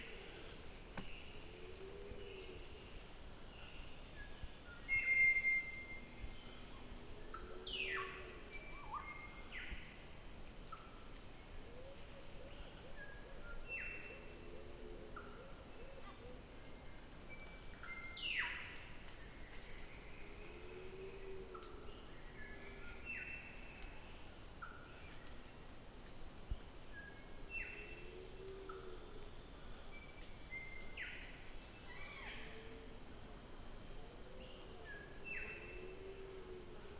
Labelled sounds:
Finsch's Imperial Pigeon (Ducula finschii)
- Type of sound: call
- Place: Mt. Garbuna, West New Britain Province, Papua New Guinea
- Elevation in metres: 280
- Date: 2015-04-16 10:30